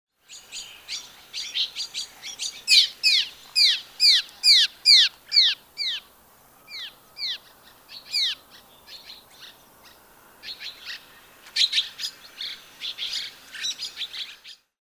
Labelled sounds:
American Cliff Swallow (Petrochelidon pyrrhonota)
- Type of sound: flight call
- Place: Otay Lakes, San Diego Co., California, United States
- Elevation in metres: 140
- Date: 2019-07-06 08:55
- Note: adults flying by nests